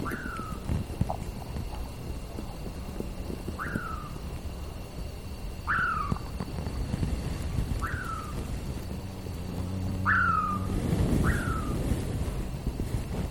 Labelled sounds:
Ocellated Poorwill (Nyctiphrynus ocellatus)
- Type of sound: song